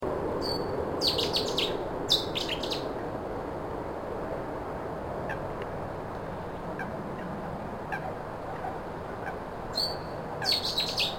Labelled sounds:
Cetti's Warbler (Cettia cetti)
- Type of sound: call
- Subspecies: cetti
- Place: The Wetlands Centre (Stop WL) (near London), Greater London, England, United Kingdom
- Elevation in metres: 0
- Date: 2018-08-25 11:30
- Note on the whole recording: A bird heard calling in a wooded section of the wetlands. I thought it might be a Willow Warbler